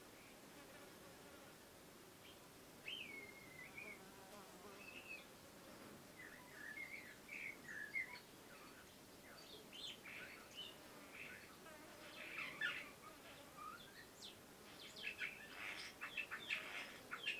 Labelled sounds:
Common Starling (Sturnus vulgaris)
- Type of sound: call
- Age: juvenile
- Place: Gmina Krzemieniewo (near Bojanice), leszczyński, Wielkopolskie, Poland
- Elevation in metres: 100
- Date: 2022-08-12 10:03
- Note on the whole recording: Small old orchard in the small village adjacent to cowshed. Flock of about 20 juveniles on the tree. Left recorder Zoom H5+Sennheisser MKE 600. No edit